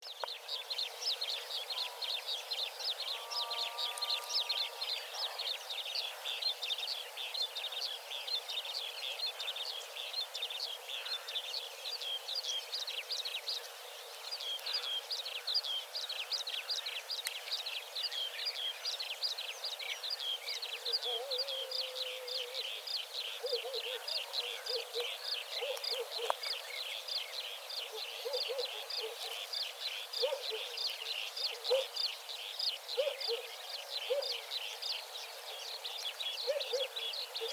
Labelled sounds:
Oriental Skylark (Alauda gulgula)
- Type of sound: song
- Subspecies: inconspicua
- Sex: male
- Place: Jizzakh District, Jizzakh Province, Uzbekistan
- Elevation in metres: 300
- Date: 2014-05-07 05:00